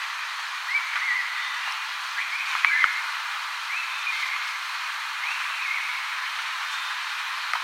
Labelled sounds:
Dark Hawk-Cuckoo (Hierococcyx bocki)
- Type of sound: song
- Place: Bukit Fraser, Raub, Pahang, Malaysia
- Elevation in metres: 1300
- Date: 2022-12-10 07:00